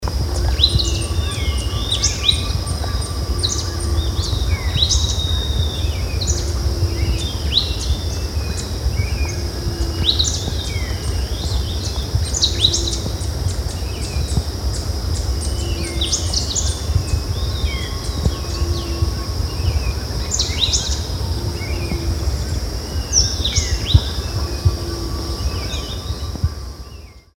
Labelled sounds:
White-vented Euphonia (Euphonia minuta)
- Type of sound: song
- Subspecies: minuta
- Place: Morona-Santiago: e-slope Cord. de Cutucú: Uuntsuants, Ecuador
- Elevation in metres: 1000
- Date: 2002-01-28